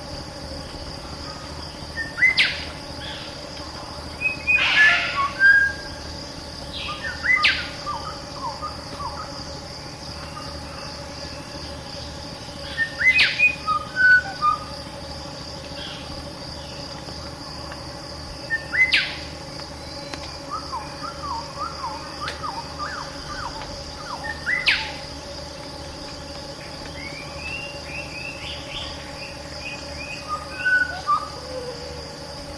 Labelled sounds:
Arafura Shrikethrush (Colluricincla megarhyncha)
- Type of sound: song